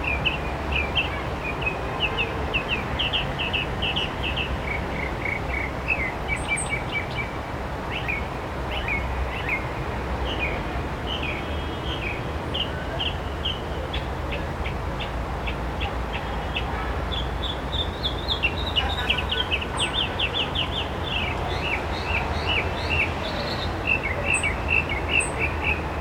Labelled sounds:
Northern Mockingbird (Mimus polyglottos)
- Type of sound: song